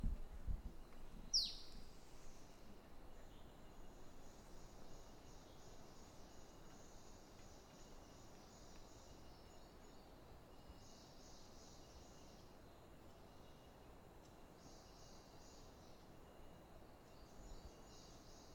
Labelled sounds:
Malachite Kingfisher (Corythornis cristatus)
- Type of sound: call
- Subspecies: thomensis
- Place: Ponte Figo-Pico Sao Tome Rd., Lemba, Sao Tome
- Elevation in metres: 550
- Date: 2013-05-01 06:30
- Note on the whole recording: Bird seen perched on treefall